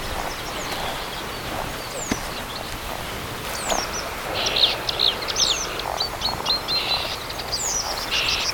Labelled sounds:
Red-throated Pipit (Anthus cervinus)
- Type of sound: call, flight call
- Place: Gjerrild Nordstrand, Norddjurs Municipality, Central Denmark Region, Denmark
- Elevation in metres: 0
- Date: 2020-06-01 09:06